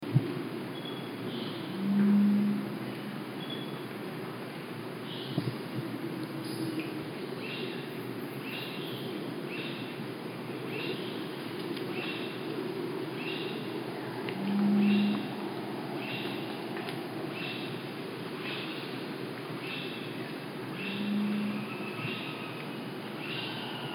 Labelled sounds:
Amazonian Umbrellabird (Cephalopterus ornatus)
- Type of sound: song
- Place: Carauari, State of Amazonas, Brazil
- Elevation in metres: 90
- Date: 2015-07-08 07:30